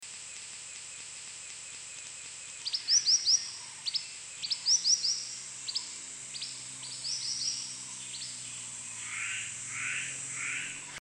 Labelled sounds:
Scarlet Minivet (Pericrocotus speciosus)
- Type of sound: flight call
- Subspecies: flammifer
- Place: Base of Old road to Fraser's Hill. The Gap, Pahang, Malaysia
- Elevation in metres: 900
- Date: 2016-08-29 17:27